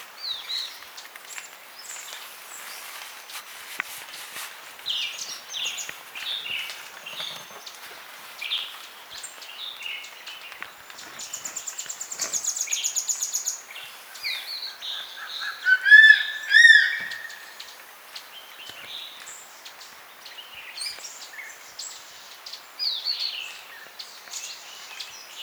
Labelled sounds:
Crested Serpent Eagle (Spilornis cheela)
- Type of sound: call